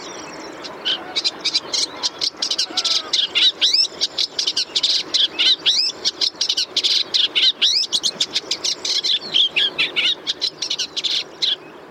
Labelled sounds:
Eastern Olivaceous Warbler (Iduna pallida)
- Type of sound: song
- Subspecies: elaeica
- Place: Lesbos Prefecture, North Aegean, Egeo, Greece
- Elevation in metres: 0
- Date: 2014-04-16 07:00